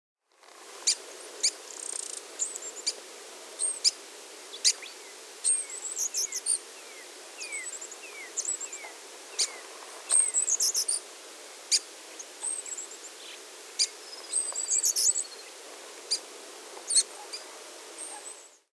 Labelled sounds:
Purple-backed Fairywren (Malurus assimilis)
- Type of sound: alarm call, call
- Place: Stud Creek, Sturt National Park, New South Wales, Australia
- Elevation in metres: 120
- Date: 2020-08-26 07:30